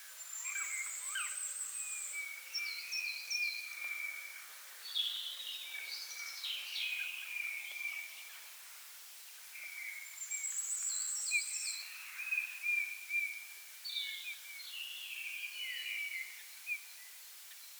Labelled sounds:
Eurasian Bullfinch (Pyrrhula pyrrhula)